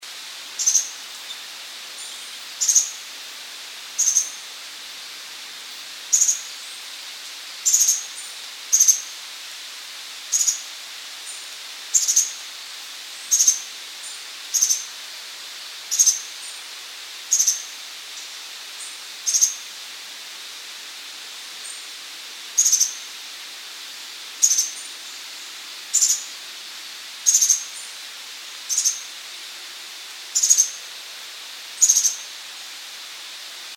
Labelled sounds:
Sharp-tailed Streamcreeper (Lochmias nematura)
- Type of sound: call
- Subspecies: nematura
- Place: Mury, RJ, Brazil
- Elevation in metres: 1000
- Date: 2005-04-22 08:50